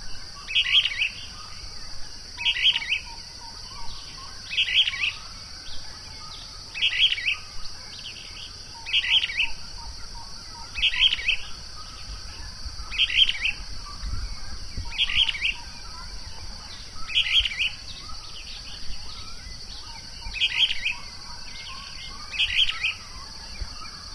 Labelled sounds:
Large Elaenia (Elaenia spectabilis)
- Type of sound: Song